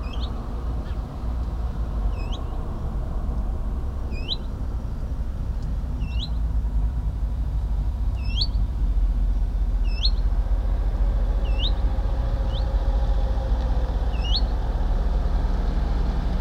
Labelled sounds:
Willow Warbler (Phylloscopus trochilus)
- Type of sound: call